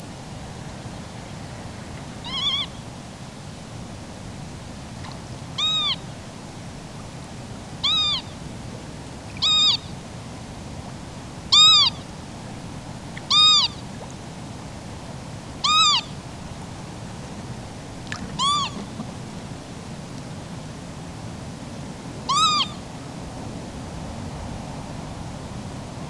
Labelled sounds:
Northern Lapwing (Vanellus vanellus)
- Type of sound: nocturnal flight call
- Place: Ireland (near Ballyvoge), Cork, County Cork, Ireland
- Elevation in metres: 50
- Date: 2021-09-14 02:00